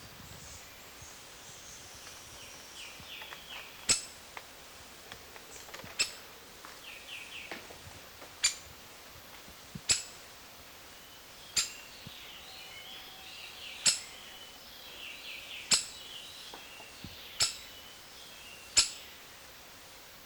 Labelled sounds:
Smoky-brown Woodpecker (Leuconotopicus fumigatus)
- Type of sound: call